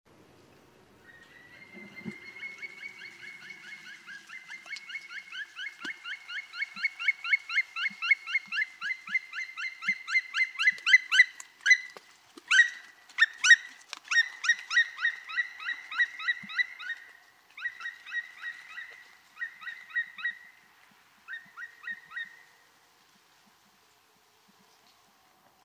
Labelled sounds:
Black Woodpecker (Dryocopus martius)
- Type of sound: flight call, song
- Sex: male
- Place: Sommariva Perno, Italy
- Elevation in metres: 360
- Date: 2013-02-02 11:00
- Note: the bird flies above me and passes over starting from a certain distance, always calling